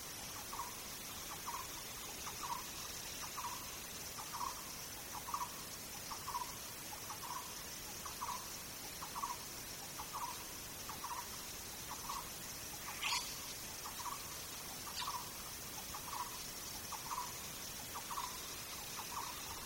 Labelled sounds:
Black-browed Barbet (Psilopogon oorti)
- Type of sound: song
- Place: Tapan Road, West Sumatra, Sumatra, Indonesia
- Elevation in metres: 1100
- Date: 2015-03-01 10:30